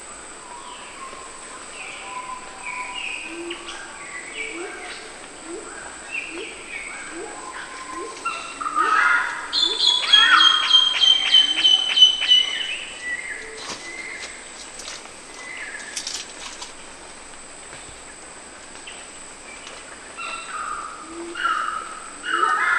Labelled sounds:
Orange-footed Scrubfowl (Megapodius reinwardt)
- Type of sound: song